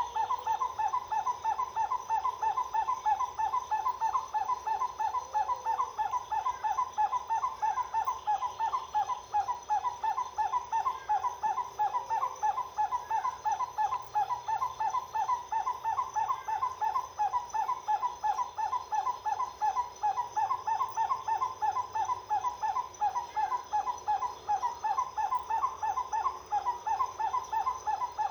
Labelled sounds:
Spot-winged Wood Quail (Odontophorus capueira)